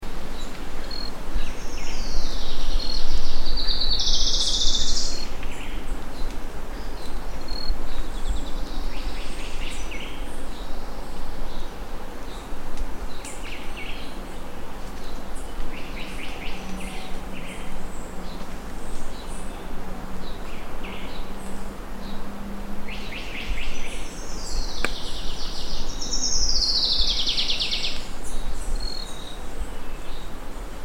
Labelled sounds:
Adelaide's Warbler (Setophaga adelaidae)
- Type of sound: song
- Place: Cambalache State Forest, Puerto Rico
- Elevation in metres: 30
- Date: 2014-03-03 09:52
- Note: Two birds on either side of the trail, seemingly countersinging. Signal amplified several dB. Habitat is tropical moist forest